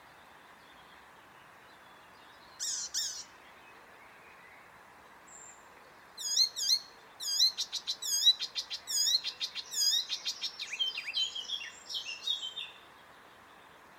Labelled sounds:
Icterine Warbler (Hippolais icterina)
- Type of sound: song